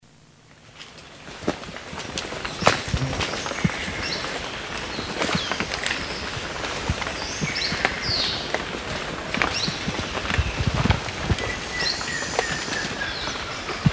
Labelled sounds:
Plain-winged Antwren (Myrmotherula behni)
- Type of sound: call
- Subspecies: behni
- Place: Napo: 3 km NW Guagua Sumaco, Ecuador
- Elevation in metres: 1260
- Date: 2002-03-19 06:28